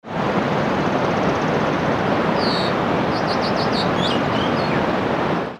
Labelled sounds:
Blue Whistling Thrush (Myophonus caeruleus)
- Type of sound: call
- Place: Mustang (near Tukuche), Dhawalagiri, Western Development Region, Nepal
- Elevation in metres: 3500
- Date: 2017-06-05 05:00